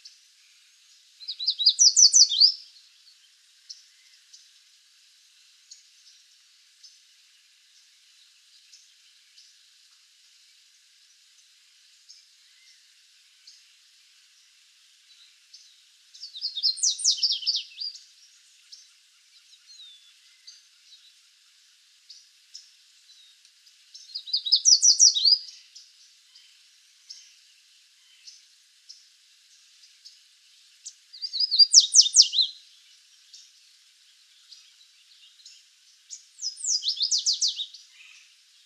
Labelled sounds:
American Yellow Warbler (Setophaga aestiva)
- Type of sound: song